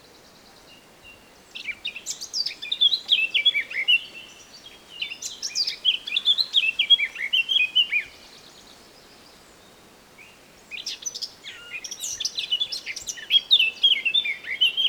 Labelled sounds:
Eurasian Blackcap (Sylvia atricapilla)
- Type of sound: song